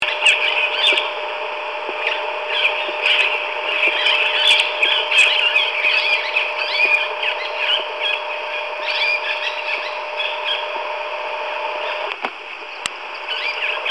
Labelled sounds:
Black Bulbul (Hypsipetes leucocephalus)
- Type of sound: call
- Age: adult
- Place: Putao Township (near Nyasalak Khar), Putao, Kachin, Myanmar
- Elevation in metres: 400
- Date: 2011-03-17 13:00